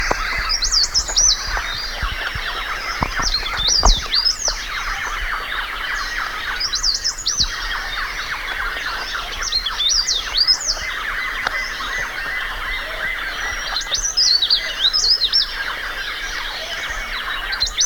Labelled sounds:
Timor Leaf Warbler (Phylloscopus presbytes)
- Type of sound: song
- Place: Flores, Ruteng, Indonesia
- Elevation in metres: 1350
- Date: 1997-08-12